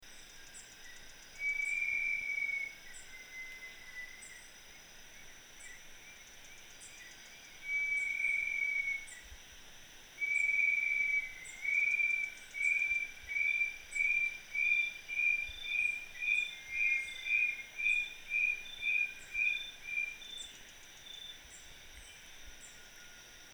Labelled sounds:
Little Tinamou (Crypturellus soui)
- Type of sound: song
- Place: Estação Veracruz, Porto Seguro, BA, Brazil
- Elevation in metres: 70
- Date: 2012-05-13 06:30
- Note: FNJV 29786 - Casa da Floresta